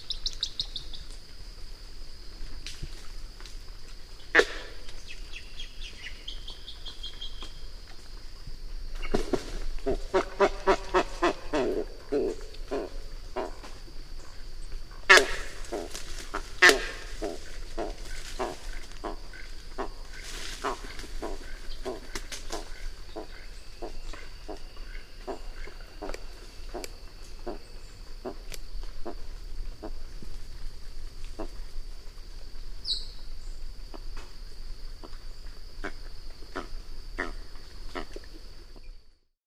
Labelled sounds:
Boat-billed Heron (Cochlearius cochlearius)
- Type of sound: call